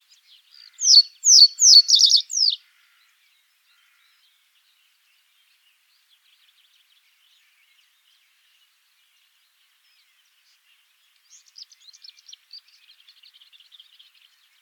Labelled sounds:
Common Reed Bunting (Emberiza schoeniclus)
- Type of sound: song
- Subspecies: schoeniclus
- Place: Reusspitz, Huenenberg ZG, Switzerland
- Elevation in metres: 388
- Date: 2010-06-25 06:20